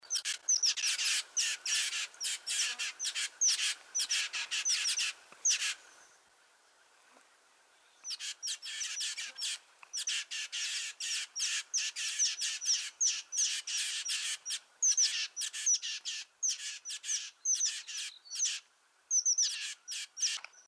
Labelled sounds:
Oak Titmouse (Baeolophus inornatus)
- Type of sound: alarm call
- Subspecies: inornatus
- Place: Walker Pass, Kern, California, United States
- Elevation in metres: 1600
- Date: 1995-05-18
- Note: in response to pygmy-owl whistles (imitation); kernensis of Grinnell & Miller, nominate by Cicero (1996)